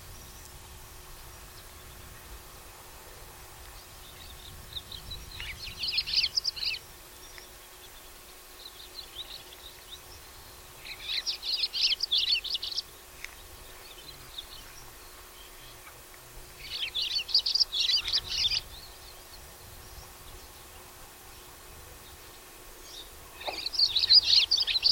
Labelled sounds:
Przevalski's Finch (Urocynchramus pylzowi)
- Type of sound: song